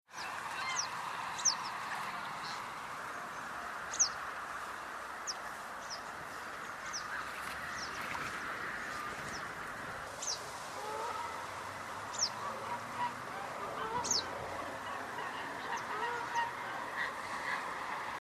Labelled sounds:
Western Yellow Wagtail (Motacilla flava)
- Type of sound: call
- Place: Genneper Parken, Eindhoven, Noord-Brabant, Netherlands
- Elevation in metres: 20
- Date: 2019-04-19 16:30